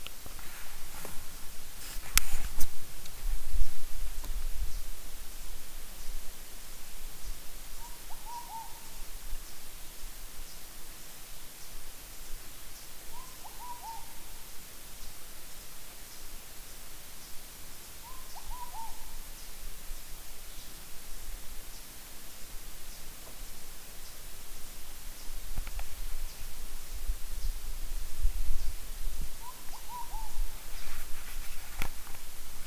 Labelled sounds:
Ruddy Pigeon (Patagioenas subvinacea)
- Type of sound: song
- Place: Provedencia Road, Costa Rica
- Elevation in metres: 3000
- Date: 2018-03-05 10:00